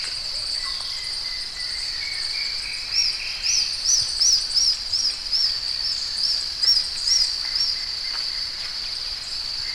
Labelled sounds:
White-fronted Tyrannulet (Phyllomyias zeledoni)
- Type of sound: song
- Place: Sumaco road, Napo, Ecuador
- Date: 2006-02-15 08:00